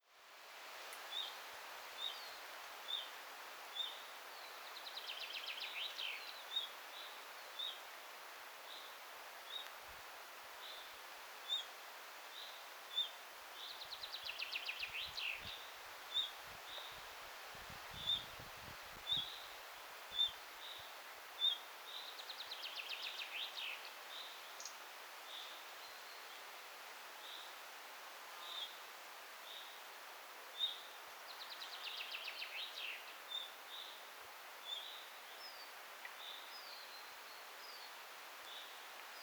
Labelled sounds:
Red-breasted Flycatcher (Ficedula parva)
- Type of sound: alarm call, call
- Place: Hel, Powiat pucki, Pomorskie, Poland
- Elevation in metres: 10
- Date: 2023-05-23 19:56